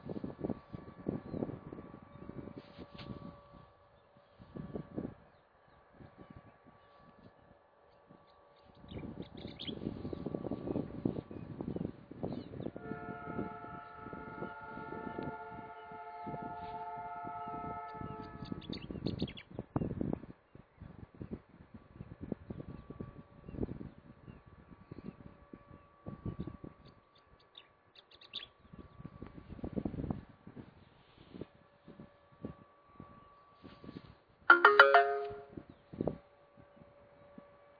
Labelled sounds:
Striated Grassbird (Megalurus palustris)
- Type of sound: alarm call, call, song
- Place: BTPS Tapti River, India
- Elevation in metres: 190
- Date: 2018-02-17